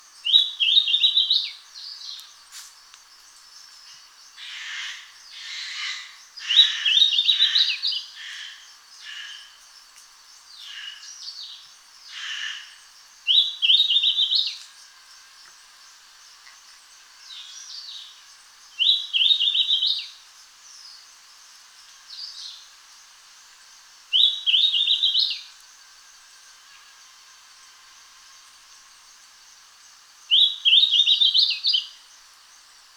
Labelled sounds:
Blue Bunting (Cyanocompsa parellina)
- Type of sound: song
- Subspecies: parellina
- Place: Chemuyil predio el venado Tulum, Quintana Roo, Mexico
- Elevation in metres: 10
- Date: 2018-06-29 10:30
- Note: wildtronics mono amplyfied Tascam DR05 In the BG Spider Monkey